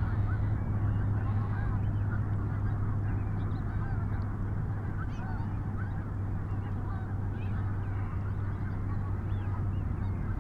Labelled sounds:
Pink-footed Goose (Anser brachyrhynchus)